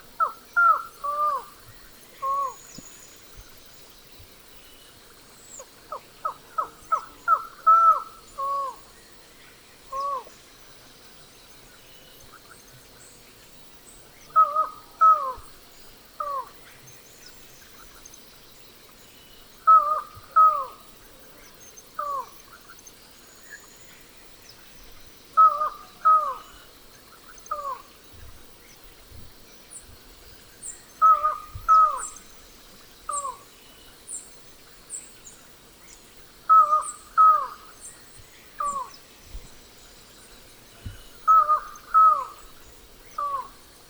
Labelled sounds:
Buckley's Forest Falcon (Micrastur buckleyi)
- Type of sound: song